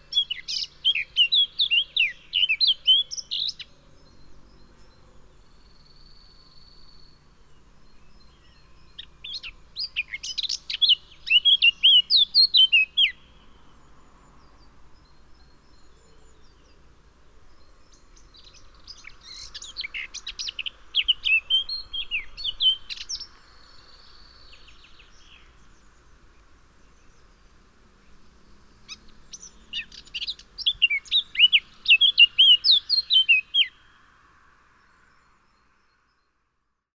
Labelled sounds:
Eurasian Blackcap (Sylvia atricapilla)
- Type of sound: song